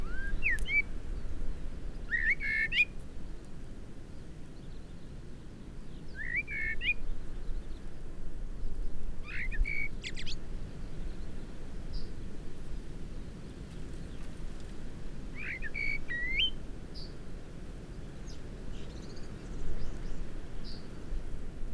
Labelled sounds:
Common Blackbird (Turdus merula)
- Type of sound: song
- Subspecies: merula
- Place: Ryedale District, (near Helperthorpe), North Yorkshire, England, United Kingdom
- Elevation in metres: 80
- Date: 2019-04-09 08:18